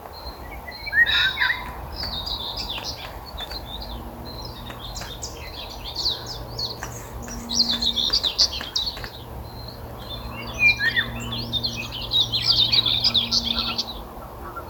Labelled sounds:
Eurasian Golden Oriole (Oriolus oriolus)
- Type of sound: song
- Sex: male
- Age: adult
- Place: Hagenbroek, Lier, Flanders, Belgium
- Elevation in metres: 10
- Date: 2021-05-06 9:14